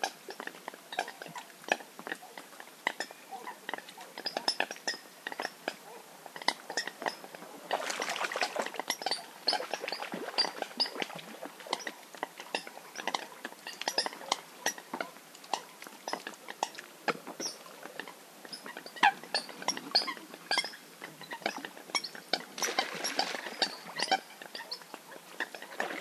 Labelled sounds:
Eurasian Coot (Fulica atra)
- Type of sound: call